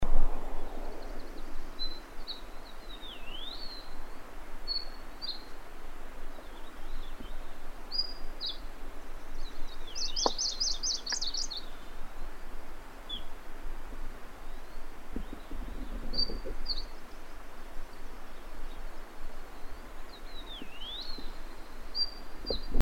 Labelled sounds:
Rufous-gorgeted Flycatcher (Ficedula strophiata)
- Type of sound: call
- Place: Wawu Shan (summit), Sichuan, China
- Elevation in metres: 2700
- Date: 2022-07-01 15:00